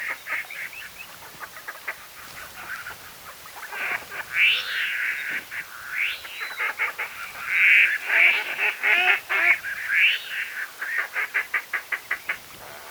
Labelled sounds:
Crested Duck (Lophonetta specularioides)
- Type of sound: call